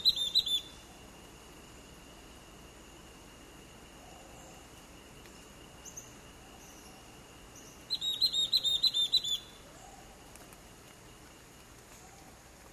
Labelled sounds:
Ferruginous-backed Antbird (Myrmoderus ferrugineus)
- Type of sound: song